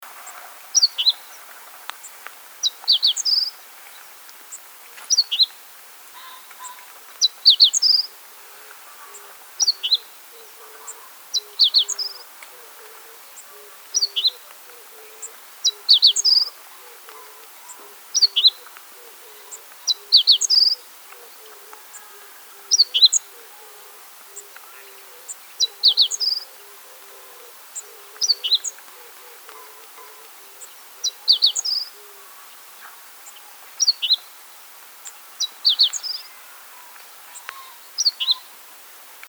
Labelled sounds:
Meadow Bunting (Emberiza cioides)
- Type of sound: song
- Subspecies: weigoldi
- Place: Xianghai Nature Reserve area, Baicheng Shi, Jilin Sheng, China
- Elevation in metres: 170
- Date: 2016-05-24 07:00